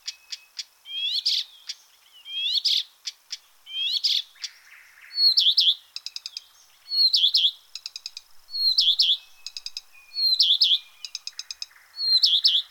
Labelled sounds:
Blyth's Reed Warbler (Acrocephalus dumetorum)